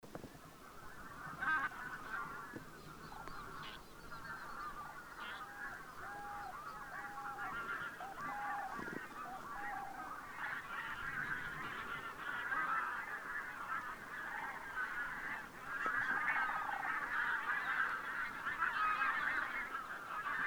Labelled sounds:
Taiga Bean Goose (Anser fabalis)
- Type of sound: call
- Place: Hańsk (near Krychów), Włodawa County, Lublin Voivodeship, Poland
- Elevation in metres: 160
- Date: 2013-03-10 15:00
- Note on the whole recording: on the young White-tailed Eagle